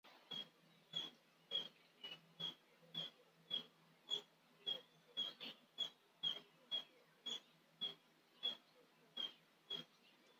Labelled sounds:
Yellow-rumped Flycatcher (Ficedula zanthopygia)
- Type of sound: call
- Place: Shanghai, Shanghai, China
- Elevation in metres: 0
- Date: 2021-05-19 07:58